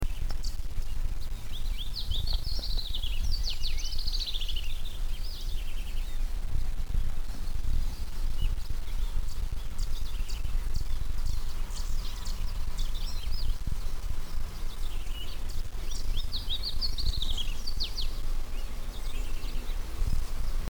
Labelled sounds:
Black-lored Yellowthroat (Geothlypis auricularis)
- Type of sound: song
- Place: NW of San Marcos, Cajamarca, Peru
- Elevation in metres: 2500
- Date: 2005-02-24 7:00
- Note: Sometimes split and called Black-lored Yellowthroat